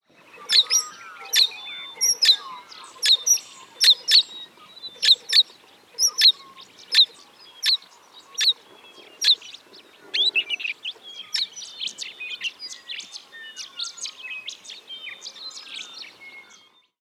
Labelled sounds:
Red-rumped Parrot (Psephotus haematonotus)
- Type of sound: call
- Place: Yathong Nature Reserve, Eastern Boundary, New South Wales, Australia
- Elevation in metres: 190
- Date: 2021-10-05 08:00